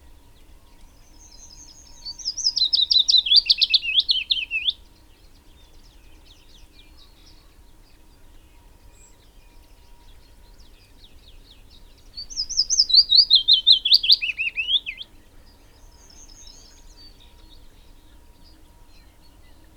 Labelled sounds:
Willow Warbler (Phylloscopus trochilus)
- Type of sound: song